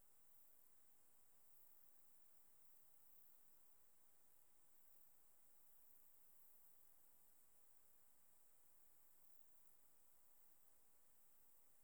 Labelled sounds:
Iberian Bush-cricket (Platycleis iberica)
- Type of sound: calling song
- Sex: male
- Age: adult
- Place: (Castilla y León: Avila) Campamento Valde(h)ascas 16 july 2019 loc 1, Spain
- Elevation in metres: 1480
- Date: 2019-07-16 11:35